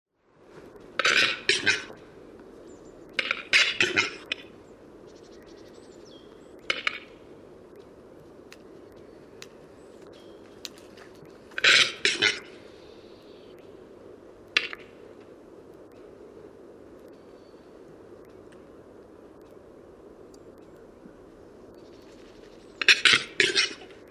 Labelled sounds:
Western Capercaillie (Tetrao urogallus)
- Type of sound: song, subsong
- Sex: male
- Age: adult
- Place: Gmina Giby (near Głęboki Bród), sejneński, Podlaskie, Poland
- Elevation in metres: 130
- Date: 2023-12-15 19:00